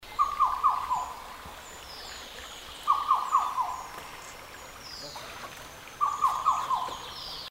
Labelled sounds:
Madagascar Cuckoo (Cuculus rochii)
- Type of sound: song
- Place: Andasibe, Perinet, Toamasina, Madagascar
- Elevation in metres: 950
- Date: 2013-11-04 09:00